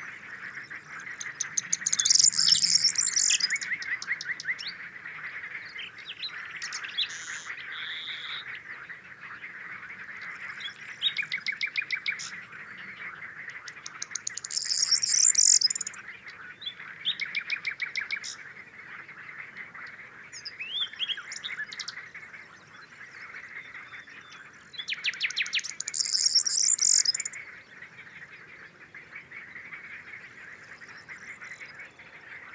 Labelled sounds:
Corn Bunting (Emberiza calandra)
- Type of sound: song